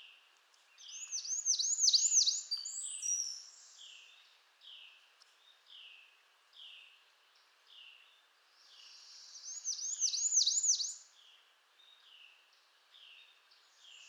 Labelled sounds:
American Redstart (Setophaga ruticilla)
- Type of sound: song